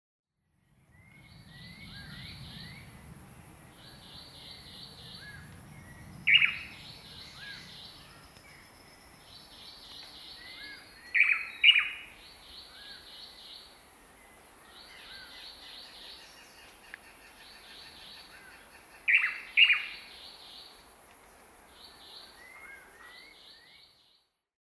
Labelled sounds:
Blue Manakin (Chiroxiphia caudata)
- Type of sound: call, song
- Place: RPPN Fazenda Renópolis, Santo Antônio do Pinhal, São Paulo, Brazil
- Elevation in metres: 1400
- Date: 2016-11-27 15:30